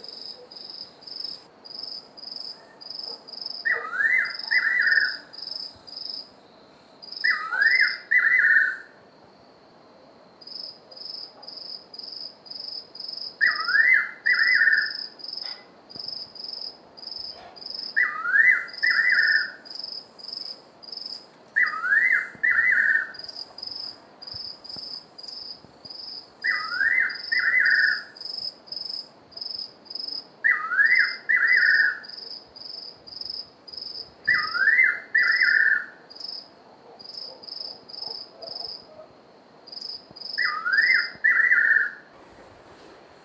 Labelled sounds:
Fiery-necked Nightjar (Caprimulgus pectoralis)
- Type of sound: song